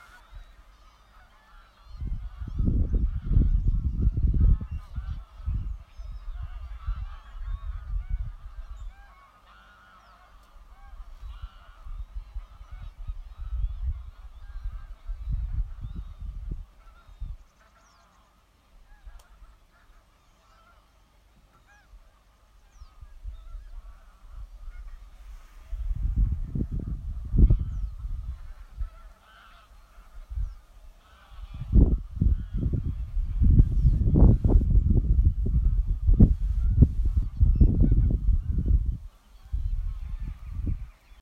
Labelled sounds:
Greylag Goose (Anser anser)
- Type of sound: call
- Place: Vendelsjön, Uppland, Sweden
- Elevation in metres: 30
- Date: 2019-09-08 09:00
- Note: Ca 2000